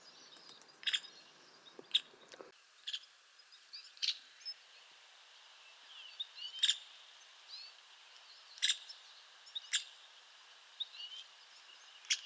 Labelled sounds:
Nuttall's Woodpecker (Dryobates nuttallii)
- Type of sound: call